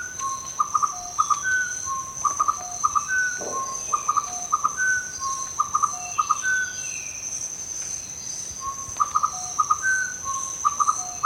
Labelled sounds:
Song Wren (Cyphorhinus phaeocephalus)
- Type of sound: song